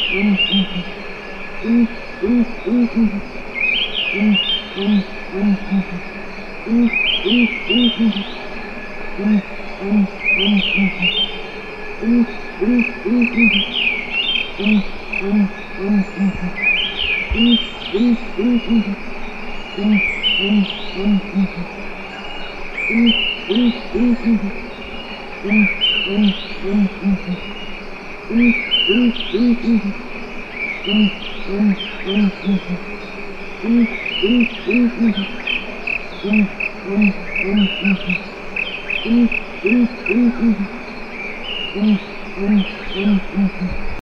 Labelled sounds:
Southern Ground Hornbill (Bucorvus leadbeateri)
- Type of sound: call